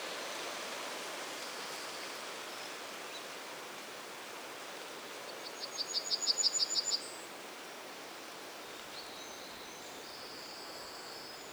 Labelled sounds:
Yellowhammer (Emberiza citrinella)
- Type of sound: song